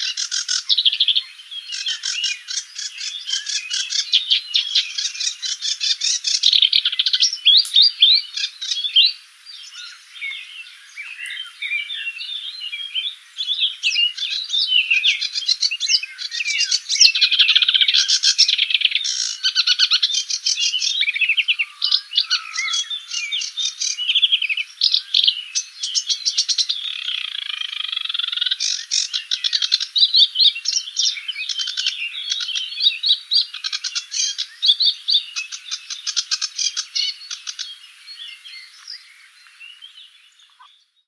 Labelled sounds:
Sedge Warbler (Acrocephalus schoenobaenus)
- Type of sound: song